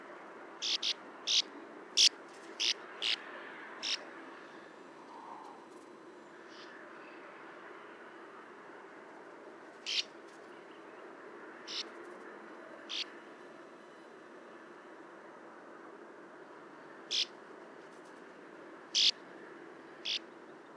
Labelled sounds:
Sand Martin (Riparia riparia)
- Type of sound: call
- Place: Kåddis, Umeå, Västerbottens län, Sweden
- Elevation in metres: 60
- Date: 2018-07-05 06:00